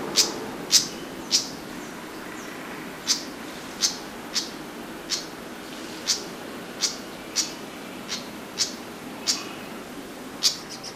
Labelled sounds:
Malaysian Pied Fantail (Rhipidura javanica)
- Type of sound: call